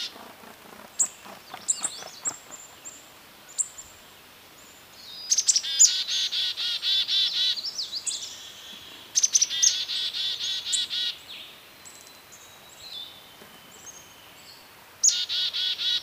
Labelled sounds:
Black-capped Chickadee (Poecile atricapillus)
- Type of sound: call